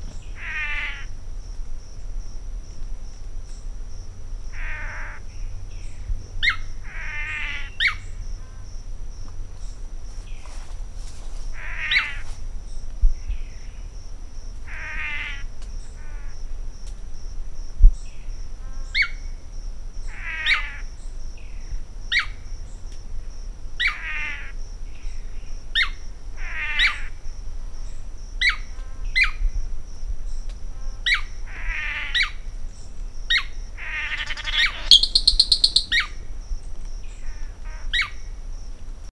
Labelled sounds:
Blue Manakin (Chiroxiphia caudata)
- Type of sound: lekking